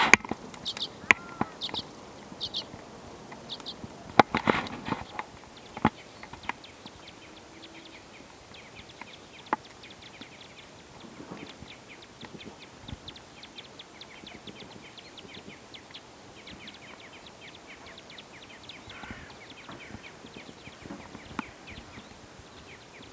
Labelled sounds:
Lesser Redpoll (Acanthis cabaret)
- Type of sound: flight call
- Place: Cork, County Cork, Ireland
- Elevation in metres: 220
- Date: 2017-11-17 10:30
- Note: A few calls from a flyover Lesser Redpoll, with flight and excitement calls of Common Crossbills at the end of the clip